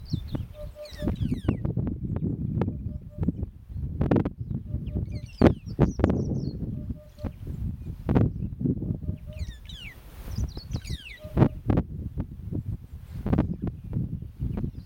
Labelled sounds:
African Hoopoe (Upupa africana)
- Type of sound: call
- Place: Buffalo Springs National Reserve, Kenya
- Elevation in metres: 900
- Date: 2023-04-05 15:00